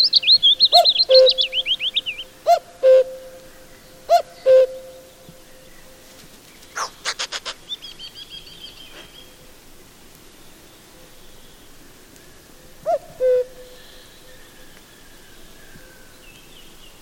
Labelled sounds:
Common Cuckoo (Cuculus canorus)
- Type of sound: song